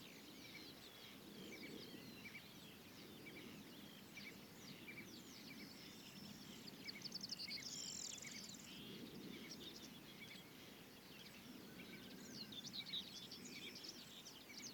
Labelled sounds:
Corn Crake (Crex crex)
- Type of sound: song